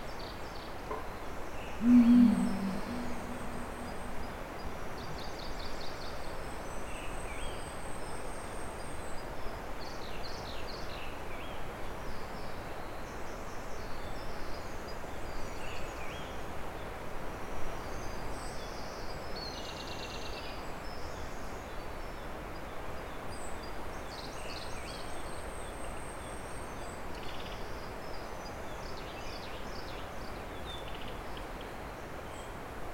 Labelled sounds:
Blakiston's Fish Owl (Bubo blakistoni)
- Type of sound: call